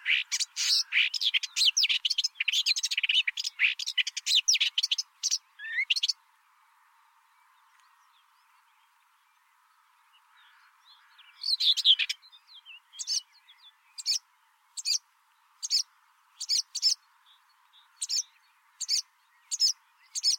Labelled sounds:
Marsh Warbler (Acrocephalus palustris)
- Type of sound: song